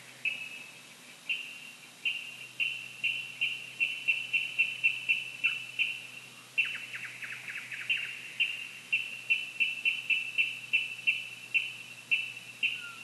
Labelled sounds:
Water Rail (Rallus aquaticus)
- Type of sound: song